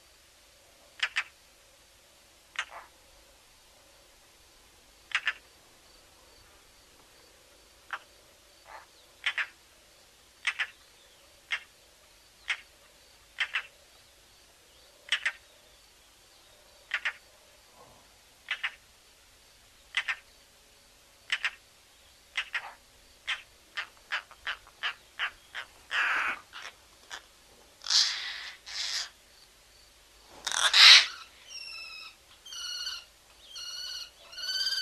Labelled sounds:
European Roller (Coracias garrulus)